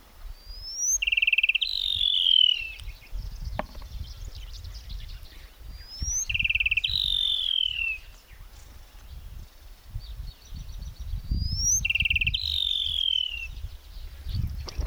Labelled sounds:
African Rock Pipit (Anthus crenatus)
- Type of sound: song
- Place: Dinasrus, Groblershoop, Northern Cape, South Africa
- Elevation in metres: 1000
- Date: 2019-02-16 08:30